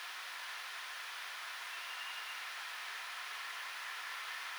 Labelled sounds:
Eurasian Whimbrel (Numenius phaeopus)
- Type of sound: nocturnal flight call
- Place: Châlons-en-Champagne, Marne, Grand Est, France
- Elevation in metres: 80
- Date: 2020-05-04 02:00